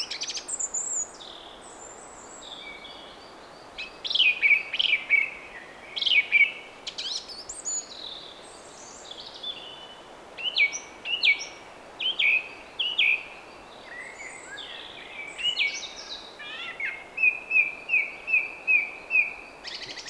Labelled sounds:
Song Thrush (Turdus philomelos)
- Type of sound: song